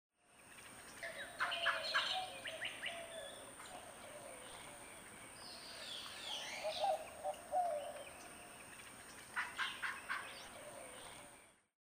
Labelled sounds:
Clay-colored Thrush (Turdus grayi)
- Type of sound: call
- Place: Bentsen-Rio Grande SP, Texas, United States
- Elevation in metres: 40
- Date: 2015-05-12 17:41
- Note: near a nest site